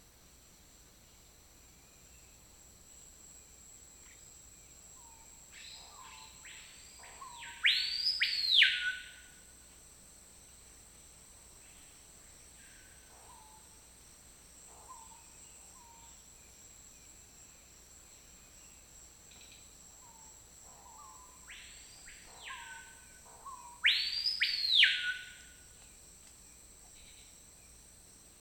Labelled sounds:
Screaming Piha (Lipaugus vociferans)